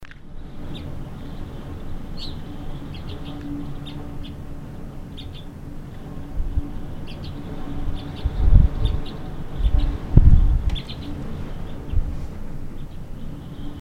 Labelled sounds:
Grey-crowned Rosy Finch (Leucosticte tephrocotis)
- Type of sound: call
- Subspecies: tephrocotis
- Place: Kevin Rim, Toole County, Montana, United States
- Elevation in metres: 1200
- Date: 2016-03-28 06:54